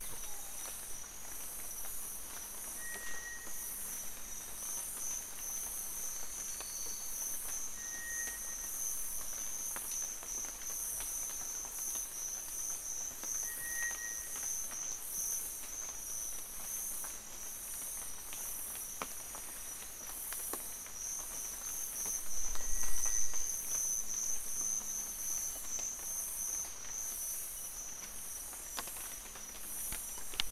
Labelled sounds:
Bartlett's Tinamou (Crypturellus bartletti)
- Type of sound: call
- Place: Ocaya, Orellana, Ecuador
- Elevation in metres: 220
- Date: 2014-07-26 06:30
- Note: Bosque estacionalmente inundado